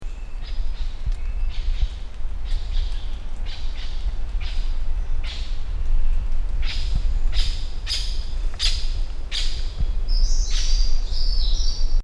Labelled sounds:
Australian King Parrot (Alisterus scapularis)
- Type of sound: flight call
- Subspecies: minor
- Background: Yellow-throated Scrubwren (Sericornis citreogularis)
- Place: Mt Lewis, Atherton Tableland, Qld, Australia
- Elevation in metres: 1000
- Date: 2010-11-15